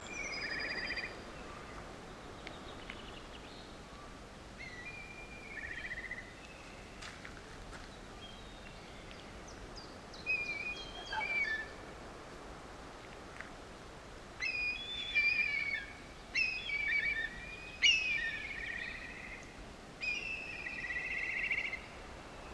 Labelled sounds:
Black Kite (Milvus migrans)
- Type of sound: flight call
- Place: Parc Naturel Régional du Marais Poitevin (near La Faute-sur-Mer), Vendée, Pays de la Loire, France
- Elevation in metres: 0
- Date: 2018-04-17 15:30
- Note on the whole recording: 4 black kites flying over a pine forest bordering the ocean